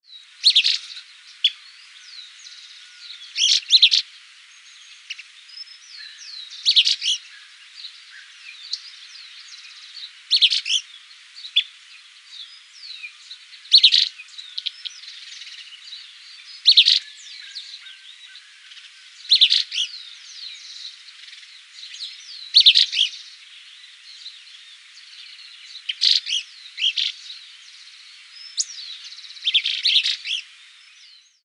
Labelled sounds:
Small-billed Elaenia (Elaenia parvirostris)
- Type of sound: song
- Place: General Lavalle, Buenos Aires, Argentina
- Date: 1998-10-18